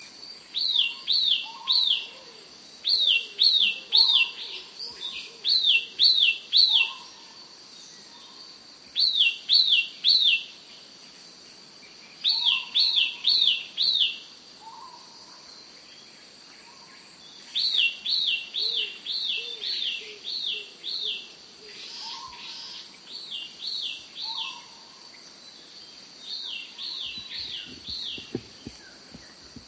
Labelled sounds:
Broad-billed Flycatcher (Myiagra ruficollis)
- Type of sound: Song
- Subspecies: ruficollis
- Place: Lake Welenas, Welalahu, Manufahi, East Timor
- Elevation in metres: 40
- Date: 2005-06-12 08:15